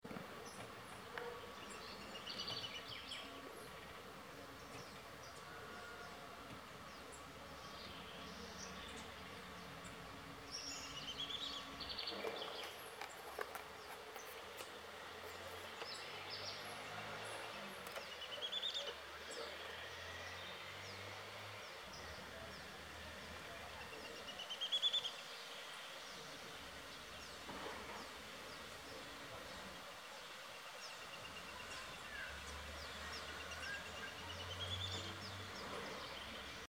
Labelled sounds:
Mouse-colored Tyrannulet (Phaeomyias murina)
- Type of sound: song
- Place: Fusagasugá, Cundinamarca, Barrio Manila, Colombia
- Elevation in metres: 1700
- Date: 2020-09-22 12:15